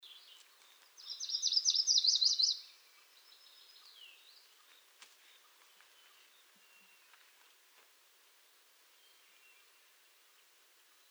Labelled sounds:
Virginia's Warbler (Leiothlypis virginiae)
- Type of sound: song
- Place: Heliograph Peak, Pinaleno Mtns, Graham County, Arizona, United States
- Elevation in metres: 2700
- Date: 2015-06-04 10:09